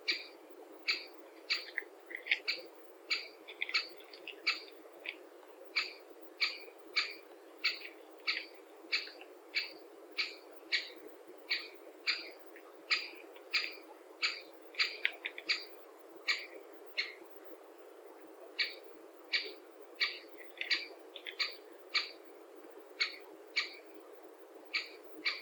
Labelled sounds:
Great Spotted Woodpecker (Dendrocopos major)
- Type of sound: alarm call